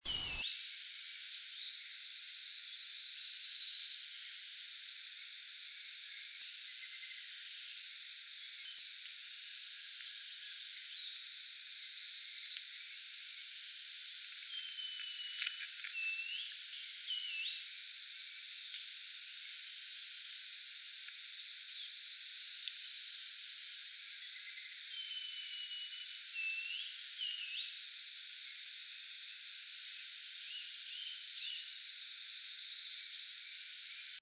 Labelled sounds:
Grey Elaenia (Myiopagis caniceps)
- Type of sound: song
- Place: Querência, MT, Brazil
- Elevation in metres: 100
- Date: 2010-04-30 07:00
- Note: intervals between sequences were shortened